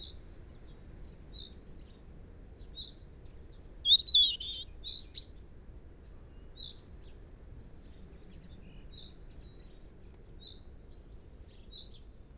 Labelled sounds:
European Robin (Erithacus rubecula)
- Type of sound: song
- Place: Ryedale District (near West Heslerton), North Yorkshire, England, United Kingdom
- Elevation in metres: 170
- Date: 2017-04-05 08:06